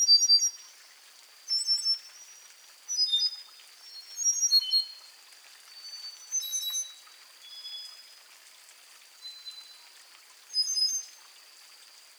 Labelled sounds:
Andean Solitaire (Myadestes ralloides)
- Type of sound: song